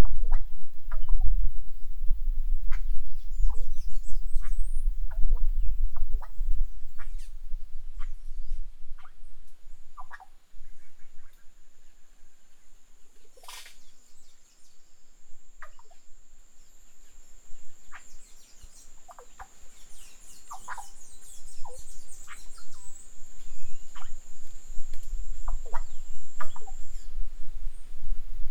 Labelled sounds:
Chestnut-headed Oropendola (Psarocolius wagleri)
- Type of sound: song